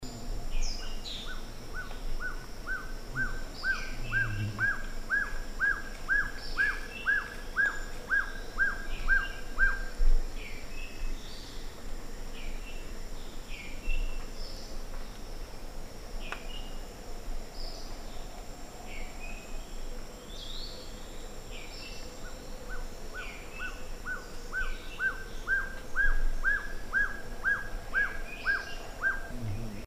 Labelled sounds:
Amazonian Trogon (Trogon ramonianus)
- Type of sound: song
- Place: Garimpinho, Araguaína, TO, Brazil
- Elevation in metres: 190
- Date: 2013-11-29 07:00